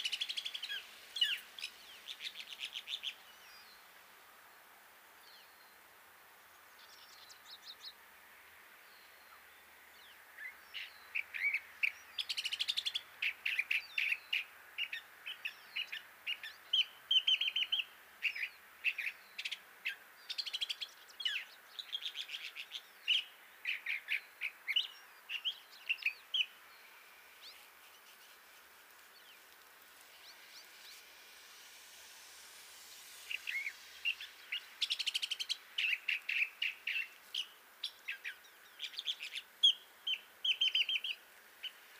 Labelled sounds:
California Thrasher (Toxostoma redivivum)
- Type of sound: song